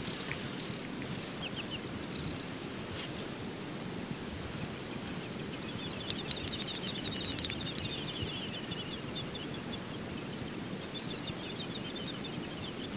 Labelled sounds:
Great Snipe (Gallinago media)
- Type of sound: song